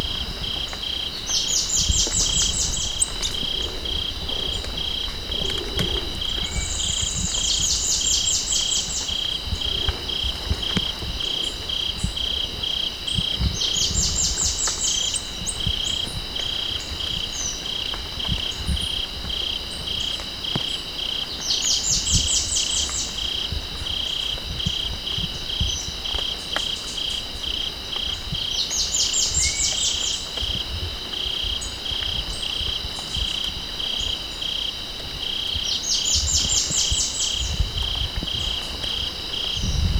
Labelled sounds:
Rufescent Antshrike (Thamnistes rufescens)
- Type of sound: song
- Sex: male
- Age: adult
- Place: Plataforma, San Martin, Peru
- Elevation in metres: 1600
- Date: 2022-11-10 07:00